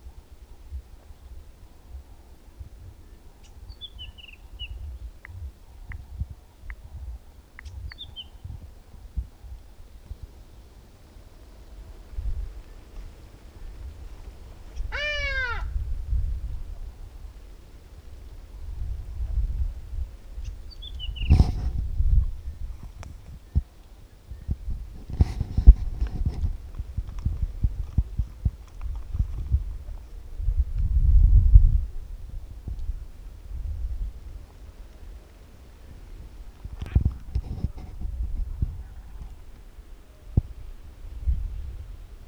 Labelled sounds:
Hadada Ibis (Bostrychia hagedash)
- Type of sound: alarm call